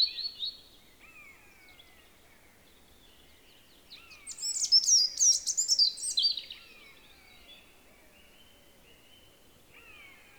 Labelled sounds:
European Robin (Erithacus rubecula)
- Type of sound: song